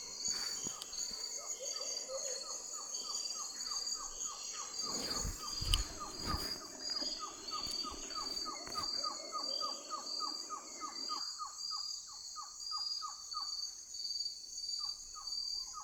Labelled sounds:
Green-backed Trogon (Trogon viridis)
- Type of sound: song
- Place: Cachoeira da Onça, Brazil
- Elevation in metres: 80
- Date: 2020-12-24 07:30